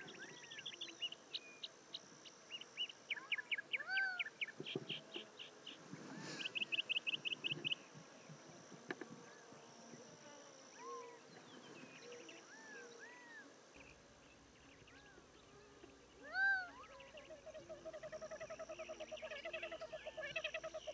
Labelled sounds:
Lesser Nighthawk (Chordeiles acutipennis)